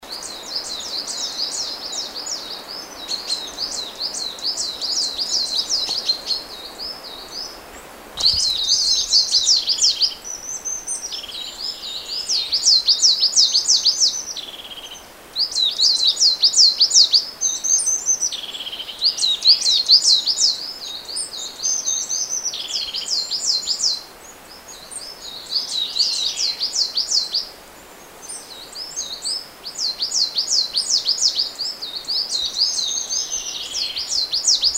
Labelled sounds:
Coal Tit (Periparus ater)
- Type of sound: alarm call, song
- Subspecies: ater
- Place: Plateau de Beille, Pech, Midi-Pyrenees, France
- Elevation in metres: 1600
- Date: 2011-05-15
- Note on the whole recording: Several birds moving through pine trees along one of the ski trails a few possible Crested Tit's in here as well